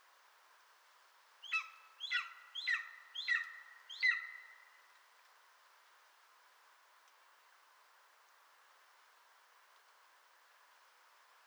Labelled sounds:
Golden Eagle (Aquila chrysaetos)